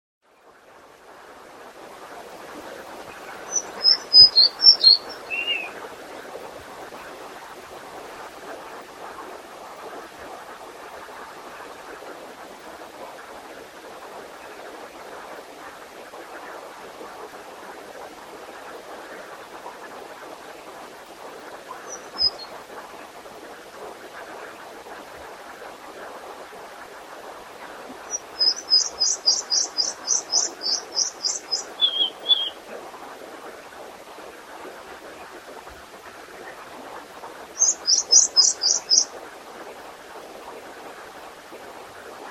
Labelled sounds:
Semicollared Flycatcher (Ficedula semitorquata)
- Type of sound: song
- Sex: male
- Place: Tatkovets, Dyulevo, Pazardzhik Province, Bulgaria
- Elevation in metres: 460
- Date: 2017-04-15 16:56